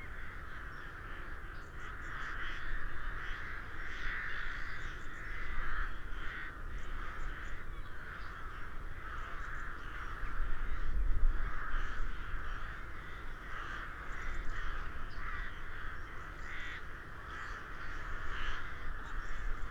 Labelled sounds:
Rook (Corvus frugilegus)